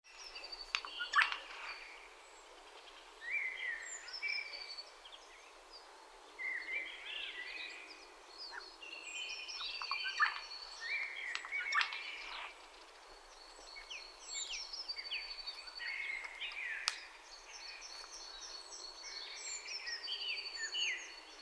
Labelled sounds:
Eurasian Jay (Garrulus glandarius)
- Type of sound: call
- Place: Gmina Lipowiec Kościelny, mławski, mazowieckie, Poland
- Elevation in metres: 170
- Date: 2017-03-22 08:00